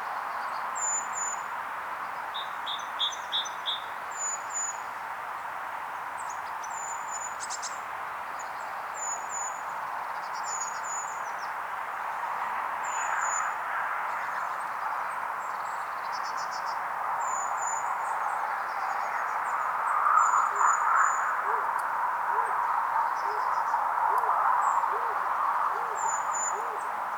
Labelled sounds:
Stock Dove (Columba oenas)
- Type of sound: song